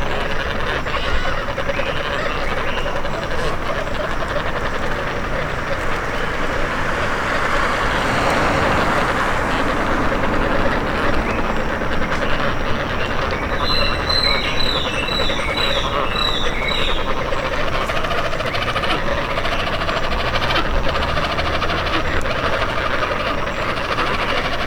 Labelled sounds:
Marabou Stork (Leptoptilos crumenifer)
- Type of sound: call